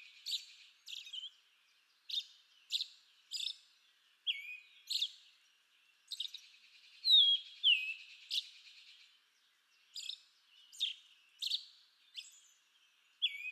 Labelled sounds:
American Robin (Turdus migratorius)
- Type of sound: song